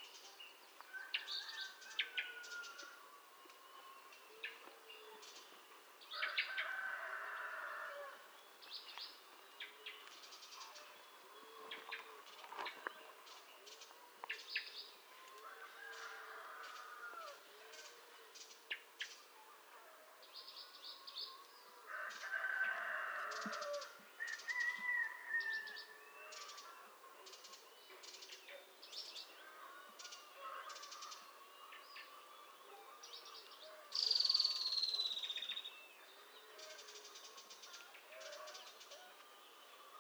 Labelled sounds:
Hermit Thrush (Catharus guttatus)
- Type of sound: call